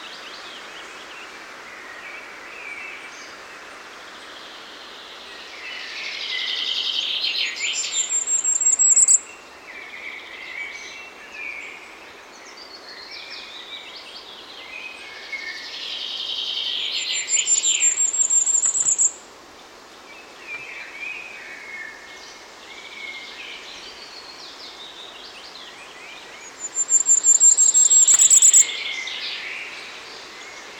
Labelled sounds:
Common Firecrest (Regulus ignicapilla)
- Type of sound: song